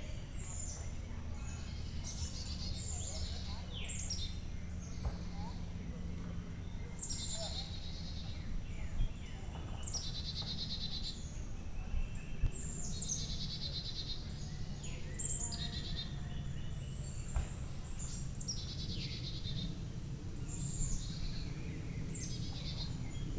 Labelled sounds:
Carolina Chickadee (Poecile carolinensis)